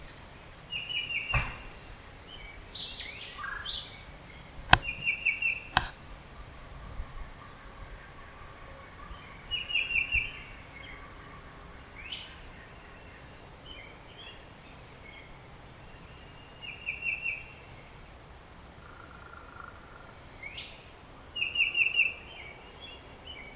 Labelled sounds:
Acadian Flycatcher (Empidonax virescens)
- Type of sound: song
- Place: Harrison Township (near Harrison), Hamilton County, Ohio, United States
- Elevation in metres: 200
- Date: 2022-05-24 15:22